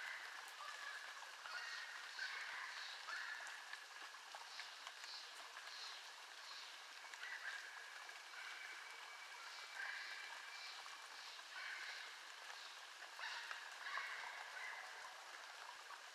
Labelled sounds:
Eared Quetzal (Euptilotis neoxenus)
- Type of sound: song